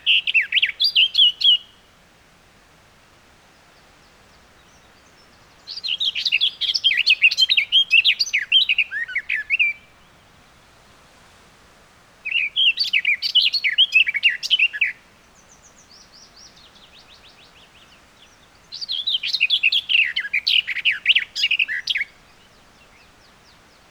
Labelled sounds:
Garden Warbler (Sylvia borin)